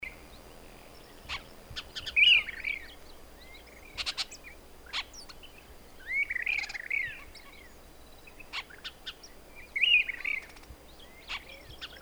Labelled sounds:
Bullock's Oriole (Icterus bullockii)
- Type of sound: call, dawn song
- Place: Portal, Arizona, United States
- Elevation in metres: 1400
- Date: 2013-05-22 04:48
- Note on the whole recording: some sections with nice dawn song complex notes as well as dawn rattles, but loud Brown-crested doesn't help